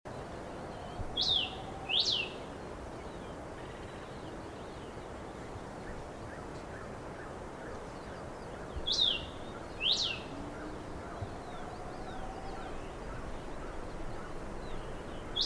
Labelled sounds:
Slaty Brushfinch (Atlapetes schistaceus)
- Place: La Cristalina, Colombia
- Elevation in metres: 3100
- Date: 2002-02-21